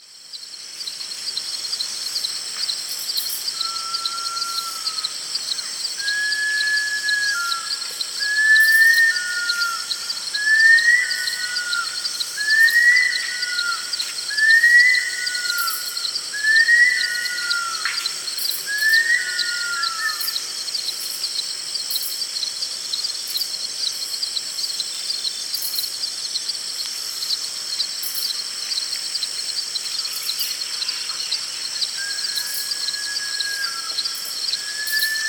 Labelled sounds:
Bush Stone-curlew (Burhinus grallarius)
- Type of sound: song
- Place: Daintree National Park (near Noah), Queensland, Australia
- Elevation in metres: 120
- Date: 2013-11-03 19:30